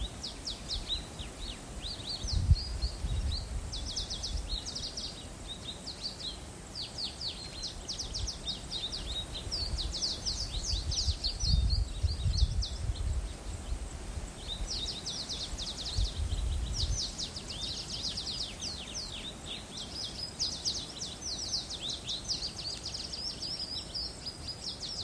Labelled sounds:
African Pied Wagtail (Motacilla aguimp)
- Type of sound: song